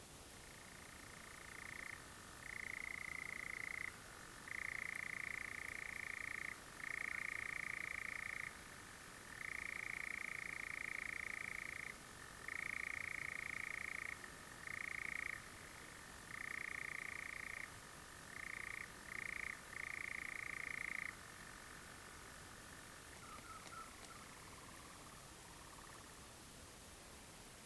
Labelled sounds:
European Nightjar (Caprimulgus europaeus)
- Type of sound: song
- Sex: male
- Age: adult
- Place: Great Britain, North Yorkshire, England, United Kingdom
- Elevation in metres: 200
- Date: 2021-07-10 22:30